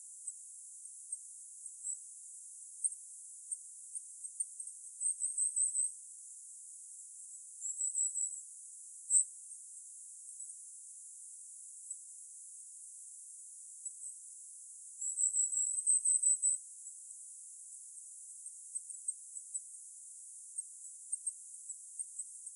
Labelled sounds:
Goldcrest (Regulus regulus)
- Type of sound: call